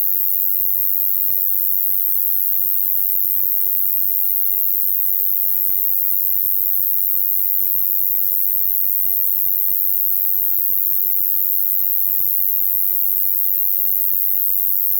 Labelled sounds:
Large Conehead (Ruspolia nitidula)
- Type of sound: calling song
- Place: (Castilla y León: Avila) Rio Tiétar, 3 km S Ramacastañas 18 july 2019 loc 2, Spain
- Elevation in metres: 375
- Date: 2019-07-24 00:22